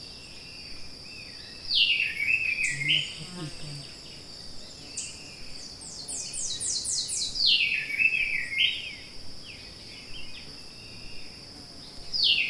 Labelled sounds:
White-breasted Wood Wren (Henicorhina leucosticta)
- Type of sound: song